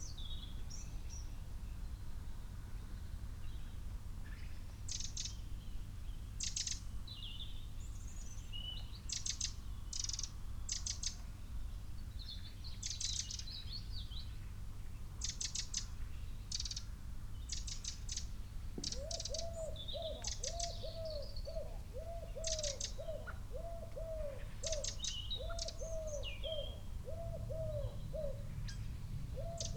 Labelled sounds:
European Robin (Erithacus rubecula)
- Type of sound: song